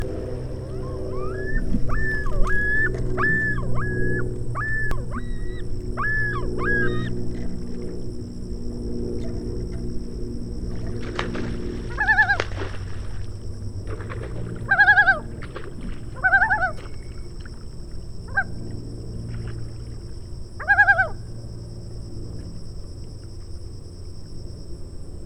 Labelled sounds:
Common Loon (Gavia immer)
- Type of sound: song
- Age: adult
- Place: Massena, St. Lawrence County, New York, United States
- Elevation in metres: 80
- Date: 2018-08-30 12:00
- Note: Unmodified recording. At least two loons were present